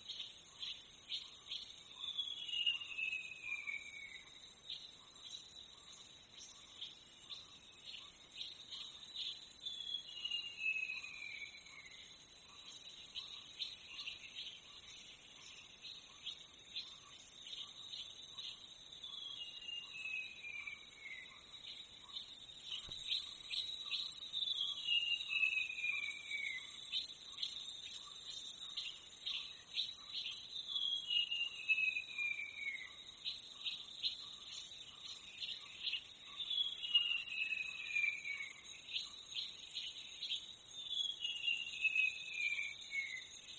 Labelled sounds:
Rufous-crowned Babbler (Malacopteron magnum)